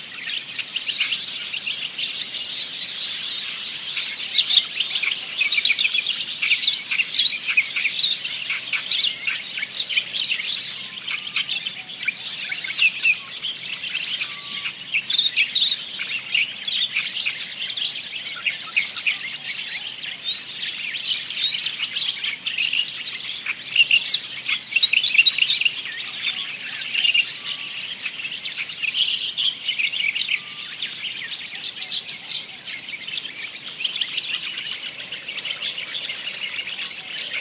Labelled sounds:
Australian Reed Warbler (Acrocephalus australis)
- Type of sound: song